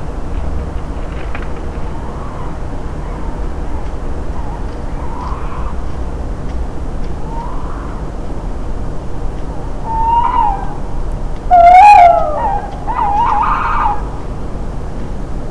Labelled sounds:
Tawny Owl (Strix aluco)
- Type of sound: nocturnal flight call